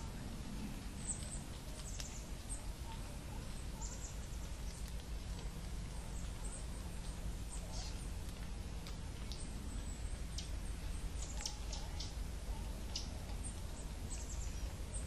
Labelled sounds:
Chestnut-backed Chickadee (Poecile rufescens)
- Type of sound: call